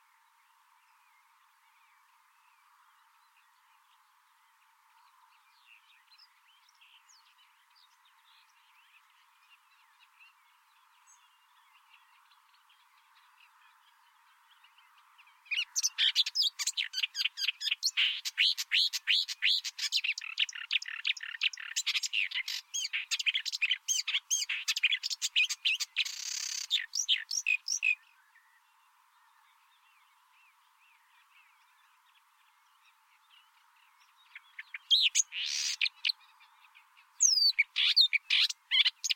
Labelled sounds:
Marsh Warbler (Acrocephalus palustris)
- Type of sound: song